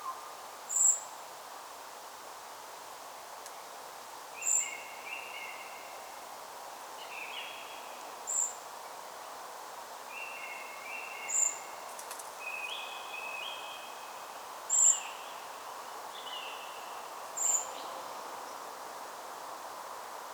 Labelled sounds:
Common Blackbird (Turdus merula)
- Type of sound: alarm call, call, flight call
- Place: Włodawa (near Wlodawa), włodawski, lubelskie, Poland
- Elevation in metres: 170
- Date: 2019-03-20 09:00